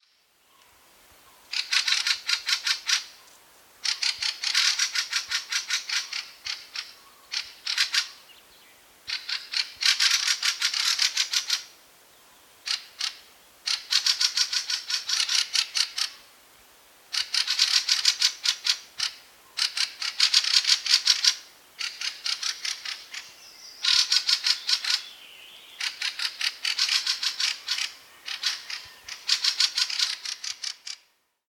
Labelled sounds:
Fieldfare (Turdus pilaris)
- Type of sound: alarm call
- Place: Puumala (near Liukkosenmäki), Mikkeli sub-region, Southern Savonia, Finland
- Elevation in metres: 80
- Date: 2020-06-14 11:00
- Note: Pair of birds alarming close their nest